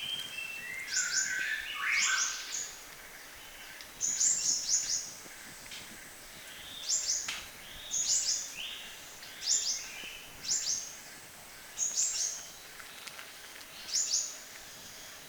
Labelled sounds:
Crimson Sunbird (Aethopyga siparaja)
- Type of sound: song